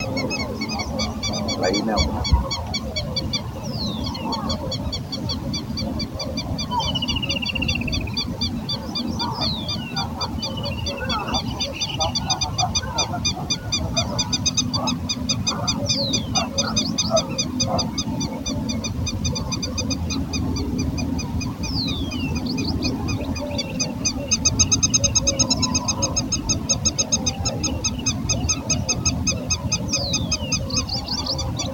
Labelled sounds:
River Lapwing (Vanellus duvaucelii)
- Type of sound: alarm call, call
- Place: Chauma Farah, Mathura, Uttar Pradesh, India
- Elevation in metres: 170
- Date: 2021-10-22 08:00